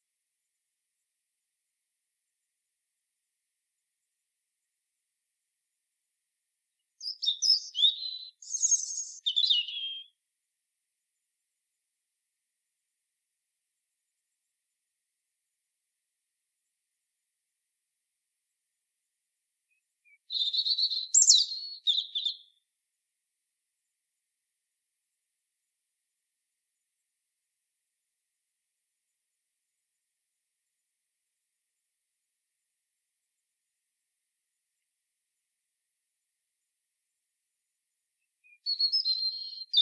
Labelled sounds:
European Robin (Erithacus rubecula)
- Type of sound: song